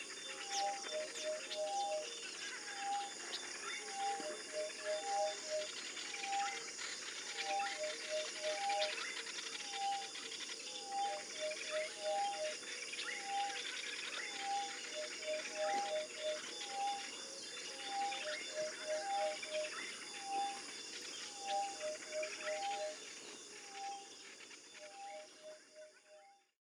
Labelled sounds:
Lowland Sooty Boubou (Laniarius leucorhynchus)
- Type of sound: song